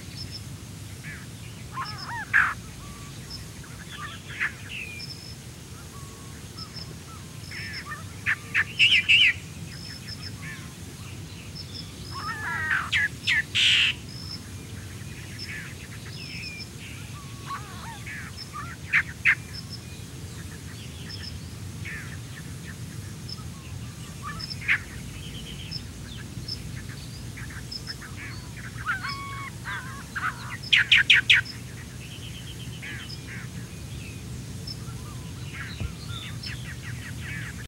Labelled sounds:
Long-tailed Mockingbird (Mimus longicaudatus)
- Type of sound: song